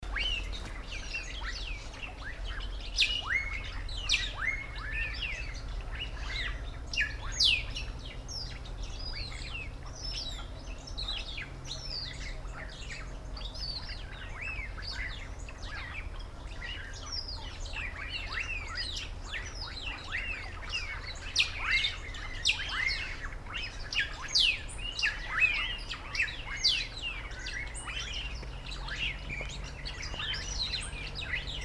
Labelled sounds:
Melodious Blackbird (Dives dives)
- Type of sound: song, several birds singing at same time
- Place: El Tizatillo, near Tegucigalpa, Honduras
- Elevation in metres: 1300
- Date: 2015-10-10 08:30